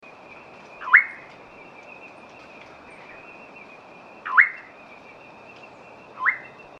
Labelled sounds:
Whiskered Wren (Pheugopedius mystacalis)
- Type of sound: call
- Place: La Azulita, Mérida, Venezuela
- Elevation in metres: 1500
- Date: 2009-02-05